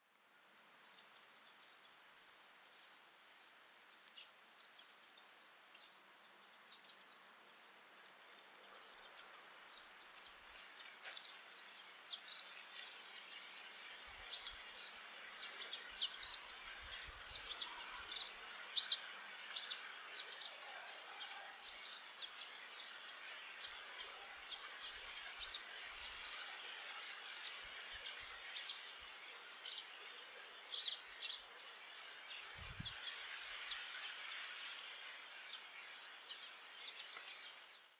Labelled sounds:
Sooty Babbler (Stachyris herberti)
- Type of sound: alarm call, call
- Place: Green Climbers Home, Thakhek, Khammouane, Laos
- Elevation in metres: 200
- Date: 2023-12-20 11:00
- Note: Contact and warning (?) calls by a small group feeding near base of cliffs; different from XC857484